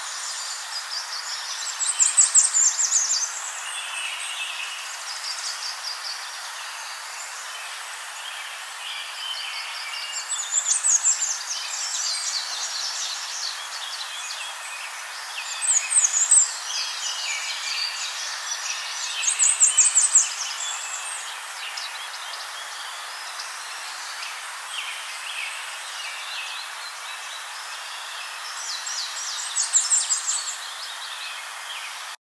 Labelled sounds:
Cape May Warbler (Setophaga tigrina)
- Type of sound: song